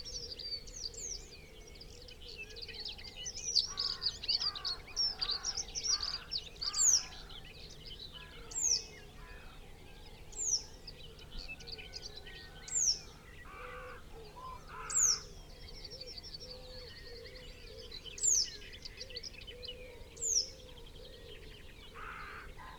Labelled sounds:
Western Yellow Wagtail (Motacilla flava)